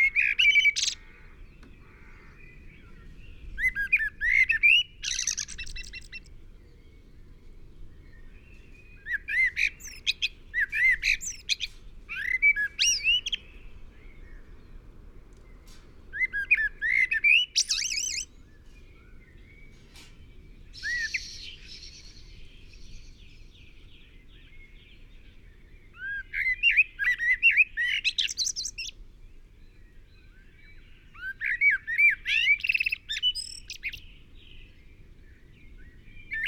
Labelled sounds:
Common Blackbird (Turdus merula)
- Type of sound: song